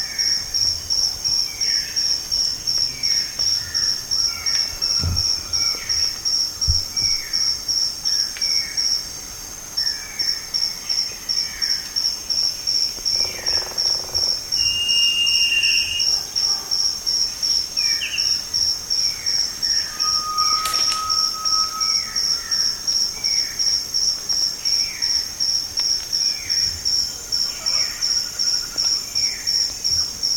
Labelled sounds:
Great Jacamar (Jacamerops aureus)